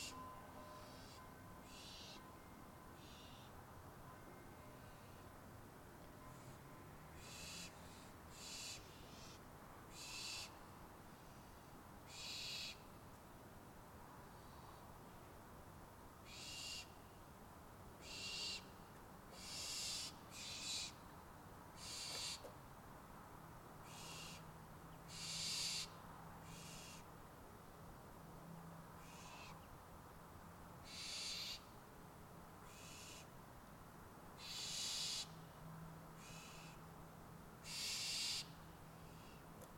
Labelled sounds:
Western Barn Owl (Tyto alba)